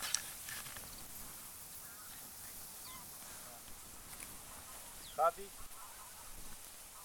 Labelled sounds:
Lapland Longspur (Calcarius lapponicus)
- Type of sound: call, flight call
- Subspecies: lapponicus
- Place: Den Hoorn, Texel, North Holland, Netherlands
- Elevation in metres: 0
- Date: 2023-10-08 08:32